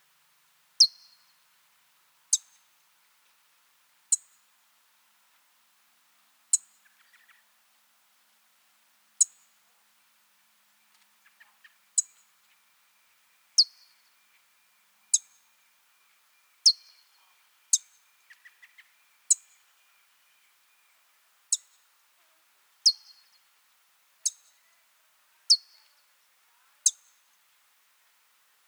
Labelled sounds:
Striped Sparrow (Oriturus superciliosus)
- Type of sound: call